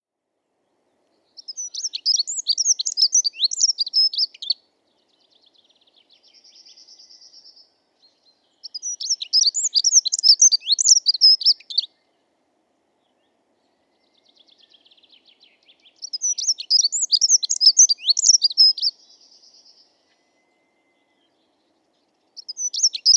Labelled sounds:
Dunnock (Prunella modularis)
- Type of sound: song
- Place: Baggböle, Umeå, Västerbottens län, Sweden
- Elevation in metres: 10
- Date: 2020-04-19 07:00